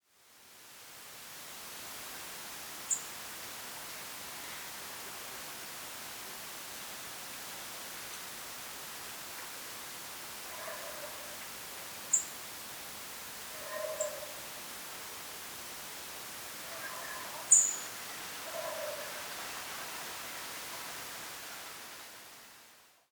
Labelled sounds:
Song Thrush (Turdus philomelos)
- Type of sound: nocturnal flight call
- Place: Urbanização Mato Santo Espírito, Tavira, Faro, Portugal
- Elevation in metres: 30
- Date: 2021-10-22 04:48